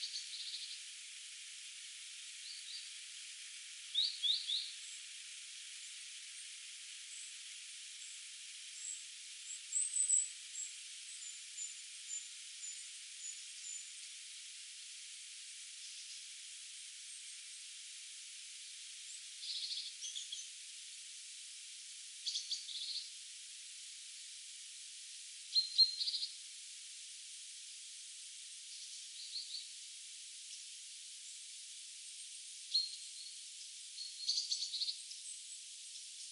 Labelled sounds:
Goldcrest (Regulus regulus)
- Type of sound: call